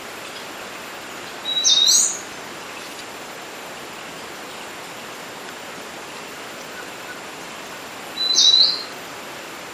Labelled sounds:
Forest Elaenia (Myiopagis gaimardii)
- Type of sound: call
- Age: adult
- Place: Taquaral de Goiás, Taquaral de Goiás, Goiás, Brazil
- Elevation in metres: 750
- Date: 2022-04-14 10:53